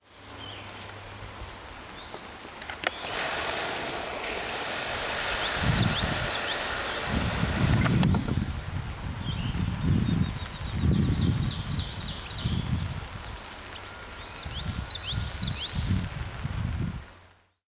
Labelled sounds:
Blue-winged Warbler (Vermivora cyanoptera)
- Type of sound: song
- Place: State Game Lands 76, Franklin County, Pennsylvania, United States
- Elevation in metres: 300
- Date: 2013-05-06 09:00
- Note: HYBRID Lawrence's Warbler: Blue-winged x Golden-winged F2 backcross. Singing typical Blue-winged Warbler song